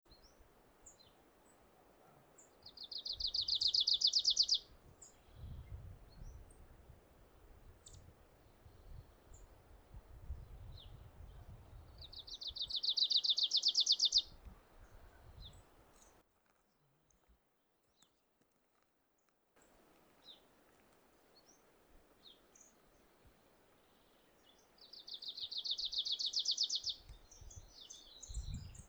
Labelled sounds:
Grace's Warbler (Setophaga graciae)
- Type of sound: song
- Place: Pinery Canyon Campground, Cochise County, Arizona, United States
- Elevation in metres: 2100
- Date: 2016-05-07 08:30